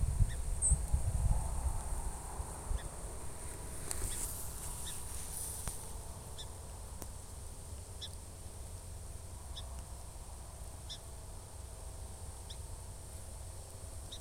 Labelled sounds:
Song Sparrow (Melospiza melodia)
- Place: Refuge faunique Marguerite-d'Youville, Châteauguay, Roussillon, Québec, Canada
- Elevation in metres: 20
- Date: 2022-09-29 10:30
- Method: in the hand